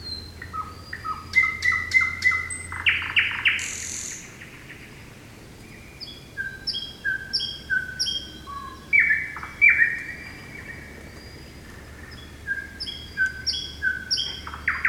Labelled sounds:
Thrush Nightingale (Luscinia luscinia)
- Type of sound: song